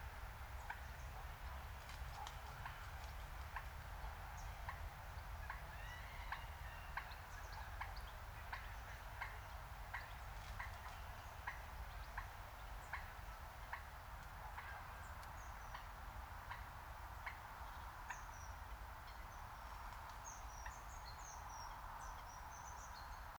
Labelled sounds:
Common Moorhen (Gallinula chloropus)
- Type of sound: call